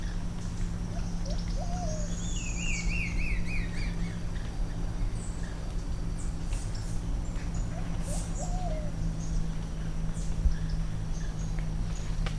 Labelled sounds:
Brown-billed Scythebill (Campylorhamphus pusillus)
- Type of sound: call, song, call-song
- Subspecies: pusillus
- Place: Buenaventura Reserve, El Oro, Ecuador
- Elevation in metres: 1200
- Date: 2012-08-05 10:00